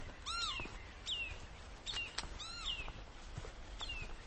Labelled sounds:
Northern Lapwing (Vanellus vanellus)
- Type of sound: call
- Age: adult
- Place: Gmina Kęty (near Malec), Powiat oświęcimski, Małopolskie, Poland
- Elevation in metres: 260
- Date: 2021-05-11 18:00